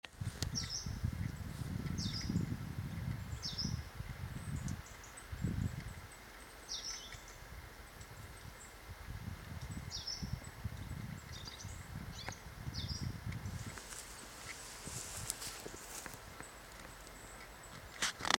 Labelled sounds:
Hume's Leaf Warbler (Phylloscopus humei)
- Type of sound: call
- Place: Faludden, Gotland, Gotlands län, Sweden
- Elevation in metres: 5
- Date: 2020-09-25 09:00